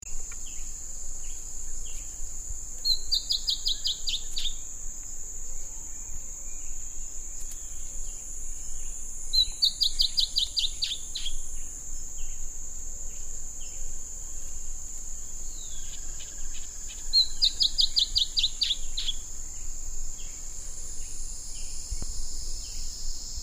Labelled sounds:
Bertoni's Antbird (Drymophila rubricollis)
- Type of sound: call
- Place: Petrolândia, Santa Catarina, Brazil
- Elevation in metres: 480
- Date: 2014-01-22 17:30